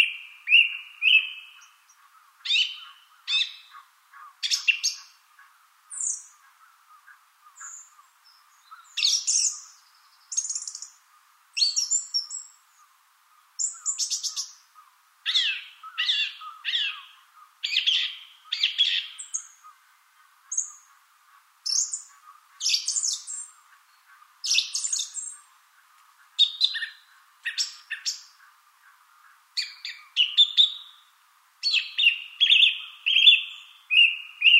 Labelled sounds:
Song Thrush (Turdus philomelos)
- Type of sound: song